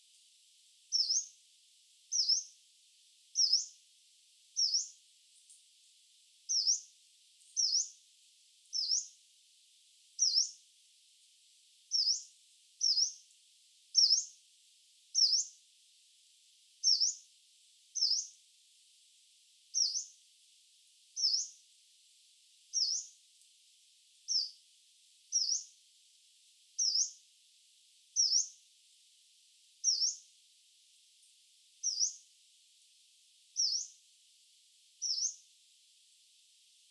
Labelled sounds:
Yellow-browed Warbler (Phylloscopus inornatus)
- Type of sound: call
- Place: Eppenstein (near Größenberg), Murtal, Steiermark, Austria
- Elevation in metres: 850
- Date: 2023-10-07 10:30
- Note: bird calling from hedgerow of deciduous trees within spruce mountain forest